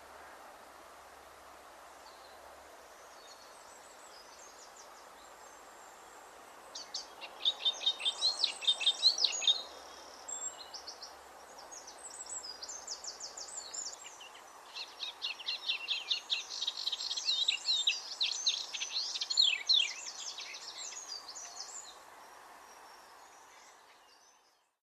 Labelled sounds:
Melodious Warbler (Hippolais polyglotta)